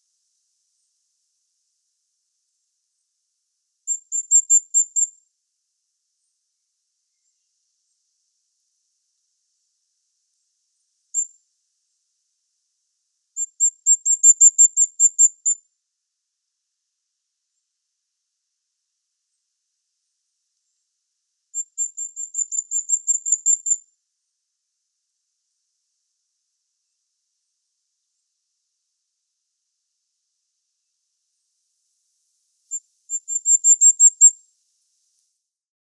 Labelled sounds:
Common Firecrest (Regulus ignicapilla)
- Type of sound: call